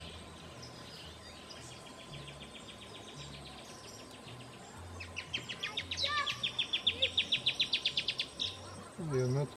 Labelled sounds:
Pacific Antwren (Myrmotherula pacifica)
- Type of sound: song
- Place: Inguapi El Guadual, San Andres de Tumaco, Nariño, Colombia
- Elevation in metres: 10
- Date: 2017-08-20 12:13